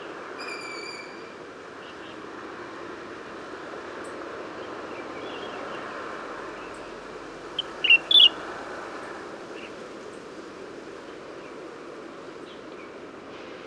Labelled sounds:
Light-vented Bulbul (Pycnonotus sinensis)
- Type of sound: song